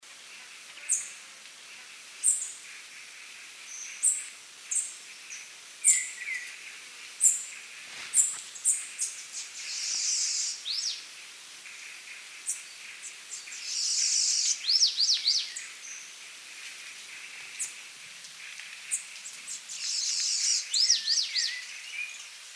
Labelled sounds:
Bananaquit (Coereba flaveola)
- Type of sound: call,song
- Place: Estação Ecológica de Murici, Murici, Alagoas, Brazil
- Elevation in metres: 550
- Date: 2019-02-25 12:16
- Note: DCB 755-3a